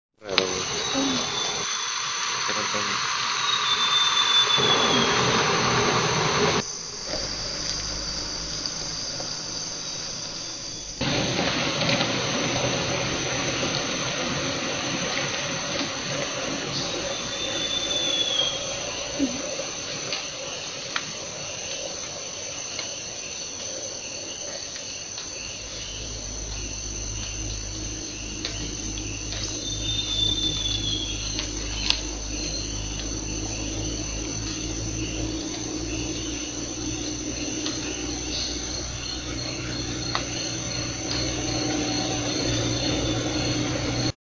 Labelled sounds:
Amazonian Grosbeak (Cyanoloxia rothschildii)
- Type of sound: song
- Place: Puerto Asís, Putumayo, Colombia
- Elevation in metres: 280
- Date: 2018-05-19 08:00
- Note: se escucharon dos individuos el bosque secundario